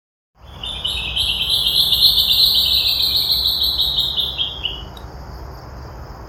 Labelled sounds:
Malaysian Hawk-Cuckoo (Hierococcyx fugax)
- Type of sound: call
- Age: adult
- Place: Central Catchment Nature Reserve, Singapore
- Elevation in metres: 50
- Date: 2021-06-15 08:00